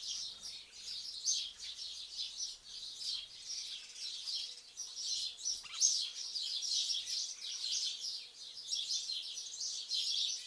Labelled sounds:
House Sparrow (Passer domesticus)